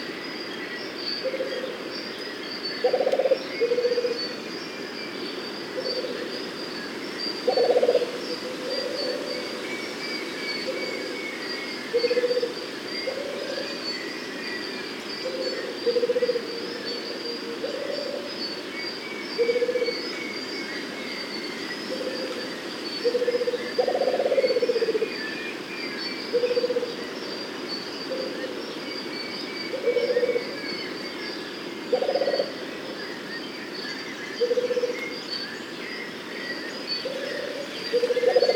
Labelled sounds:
Rufous-capped Motmot (Baryphthengus ruficapillus)
- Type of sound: song